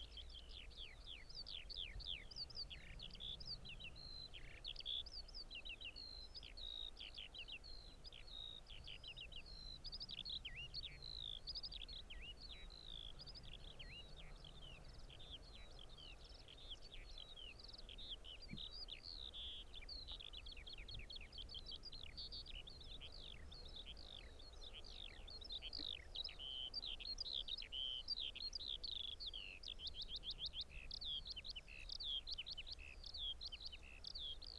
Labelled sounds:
Eurasian Skylark (Alauda arvensis)
- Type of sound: song